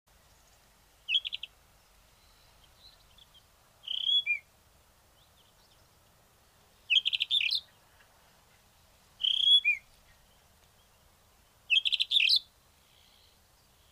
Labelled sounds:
Rufous-tailed Scrub Robin (Cercotrichas galactotes)
- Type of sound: song
- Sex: male
- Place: bollullos par del condado, huelva, andalucía, Spain
- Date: 2016-06-25